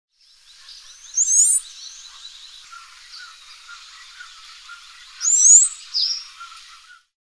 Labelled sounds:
Glaucous Tanager (Thraupis glaucocolpa)
- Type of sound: call
- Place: Morrocoy NP, Falcon, Venezuela
- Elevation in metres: 0
- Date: 1996-11-17 07:00
- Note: ID certainty 100%. (Archiv. tape 47 side A track 37 seq. A)